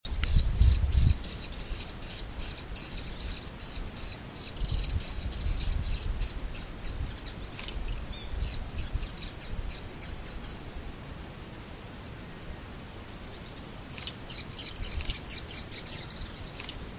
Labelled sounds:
Sulphur-bearded Reedhaunter (Limnoctites sulphuriferus)
- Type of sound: duet, song
- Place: Banhado do Maçarico, Rio Grande, Rio Grande do Sul, Brazil
- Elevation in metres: 6
- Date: 2011-10-23 12:00